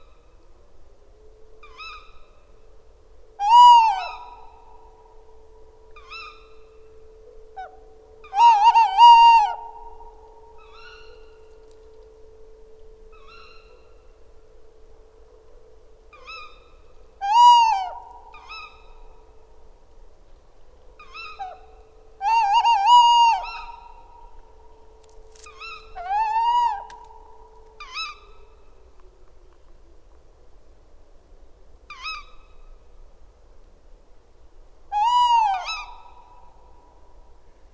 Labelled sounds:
Tawny Owl (Strix aluco)